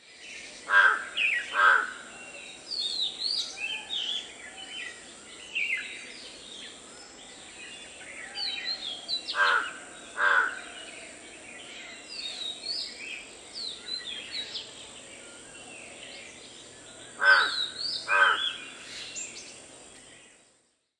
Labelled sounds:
Indian Jungle Crow (Corvus culminatus)
- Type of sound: call
- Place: Chitwan (near Ratnanagar), Narayani, Central Region, Nepal
- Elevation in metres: 190
- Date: 2012-03-29 16:00